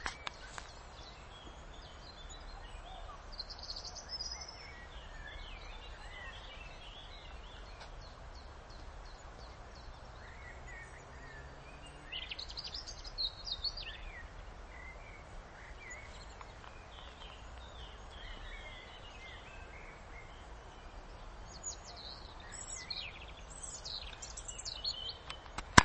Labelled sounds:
European Robin (Erithacus rubecula)
- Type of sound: song
- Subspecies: rubecula
- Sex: male
- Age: adult
- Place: Gmina Kęty (near Kęty), Powiat oświęcimski, Małopolskie, Poland
- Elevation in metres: 280
- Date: 2021-04-30 19:25